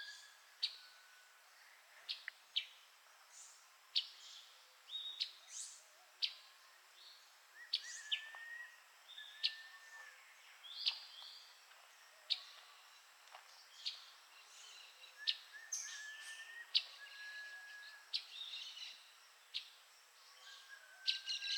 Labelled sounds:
Western Striolated Puffbird (Nystalus obamai)
- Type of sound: call